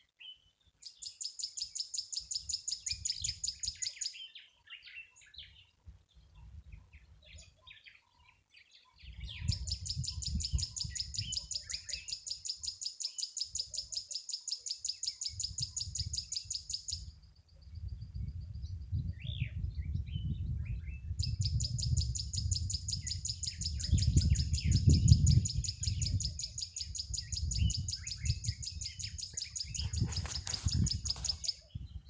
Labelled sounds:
Tawny-flanked Prinia (Prinia subflava)
- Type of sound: call
- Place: S212, Vredefort Dome area, Parys, Northern Free State, Free State, South Africa
- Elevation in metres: 1400
- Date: 2019-03-01 08:34